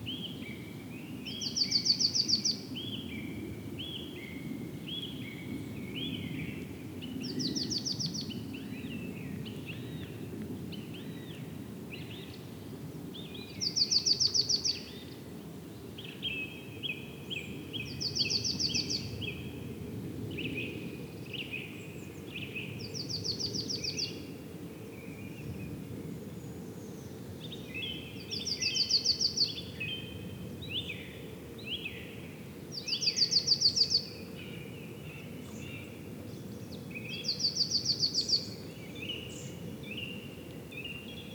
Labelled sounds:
Marsh Tit (Poecile palustris)
- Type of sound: song